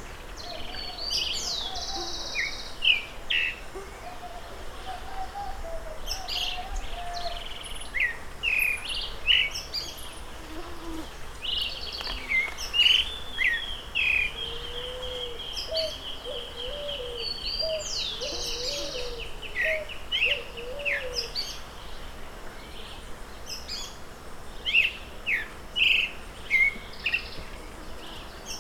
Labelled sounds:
Creamy-bellied Thrush (Turdus amaurochalinus)
- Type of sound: song